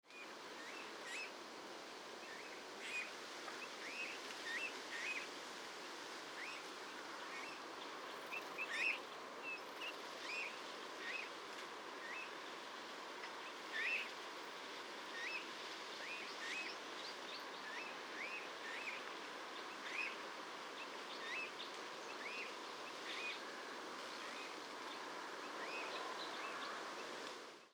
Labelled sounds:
Eurasian Bullfinch (Pyrrhula pyrrhula)
- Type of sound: begging call
- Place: Almnäs, Hjo, Västergötland, Sweden
- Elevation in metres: 100
- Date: 2017-07-31 14:29